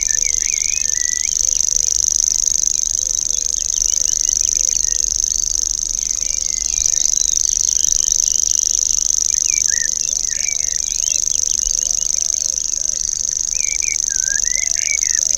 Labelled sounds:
Common Grasshopper Warbler (Locustella naevia)
- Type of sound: song